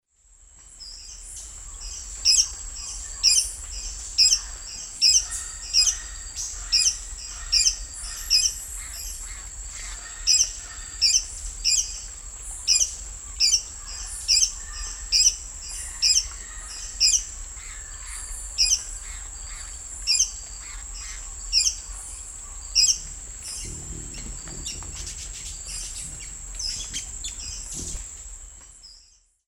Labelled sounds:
White-whiskered Hermit (Phaethornis yaruqui)
- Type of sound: call, song
- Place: Esmeraldas: Tsejpi, Río Zapallo, Ecuador
- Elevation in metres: 150
- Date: 1998-07-04